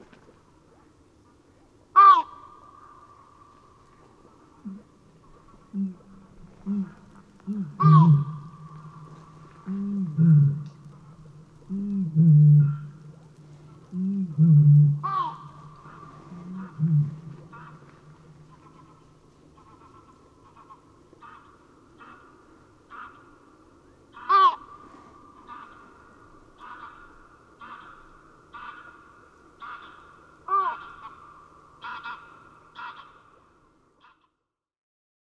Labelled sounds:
Eurasian Bittern (Botaurus stellaris)